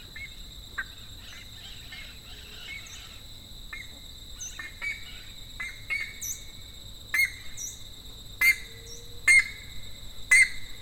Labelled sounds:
Buff-necked Ibis (Theristicus caudatus)
- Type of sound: flight call
- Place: Botucatu, São Paulo, Brazil
- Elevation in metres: 850
- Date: 2018-06-10 09:00